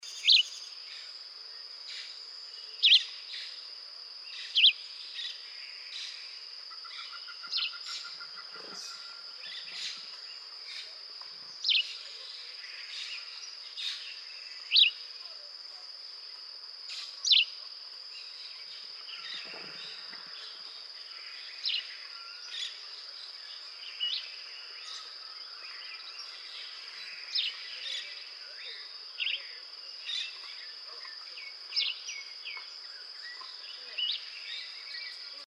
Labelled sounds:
Yellow-green Vireo (Vireo flavoviridis)
- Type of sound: song
- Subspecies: flavoviridis
- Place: Paval, Chiapas, Mexico
- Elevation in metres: 500
- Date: 2015-03-29 06:18